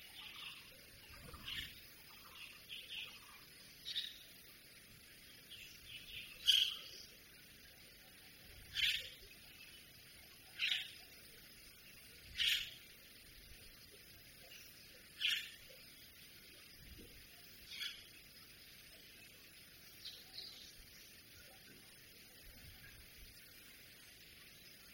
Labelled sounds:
Greater Yellownape (Chrysophlegma flavinucha)
- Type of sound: call
- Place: Tapan Road, West Sumatra, Sumatra, Indonesia
- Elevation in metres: 1100
- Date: 2015-03-02 09:30